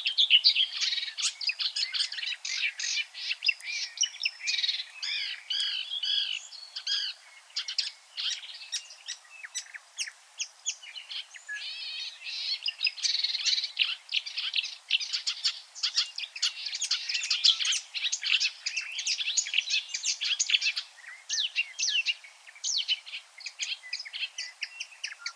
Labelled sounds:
Marsh Warbler (Acrocephalus palustris)
- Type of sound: song